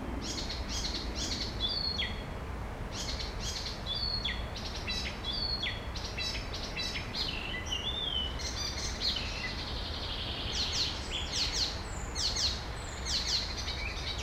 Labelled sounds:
Icterine Warbler (Hippolais icterina)